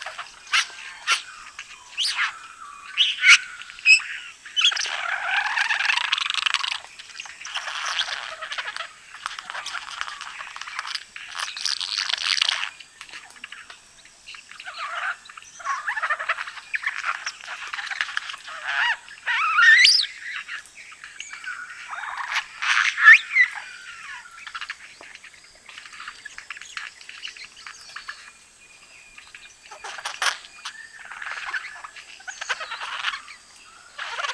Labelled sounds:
Regent Bowerbird (Sericulus chrysocephalus)
- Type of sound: song